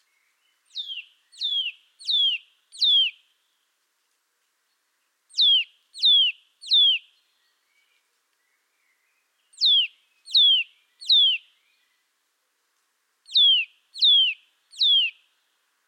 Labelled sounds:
Eurasian Nuthatch (Sitta europaea)
- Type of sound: call, song
- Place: Verona (near Nesente), Province of Verona, Veneto, Italy
- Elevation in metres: 130
- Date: 2013-03-29 11:30